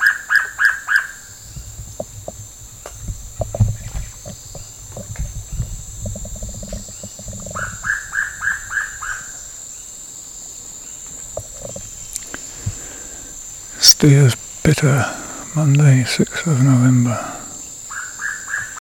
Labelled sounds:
Azure-breasted Pitta (Pitta steerii)
- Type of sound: call